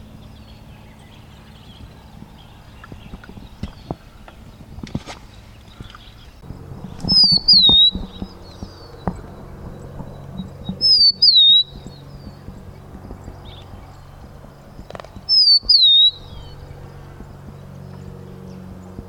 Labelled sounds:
Rufous-naped Lark (Mirafra africana)
- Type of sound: call